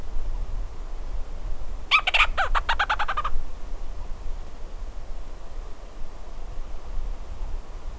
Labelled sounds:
Leach's Storm Petrel (Hydrobates leucorhous)
- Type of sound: call
- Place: Alder Island, Haida Gwaii, British Columbia, Canada
- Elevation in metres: 20
- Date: 2013-07-12 03:00
- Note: No modifications. Mixed colony with 3 other species of seabirds. Spruce forest on rocky islet